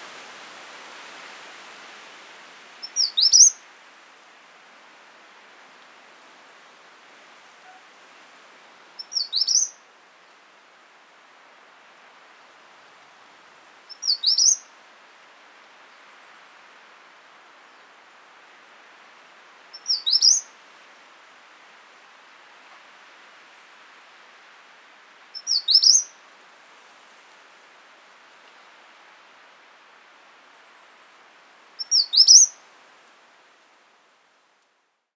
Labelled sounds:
Isthmian Wren (Cantorchilus elutus)
- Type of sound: song